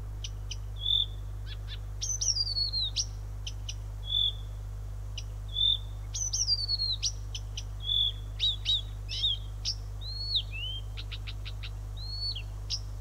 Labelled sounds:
Blyth's Reed Warbler (Acrocephalus dumetorum)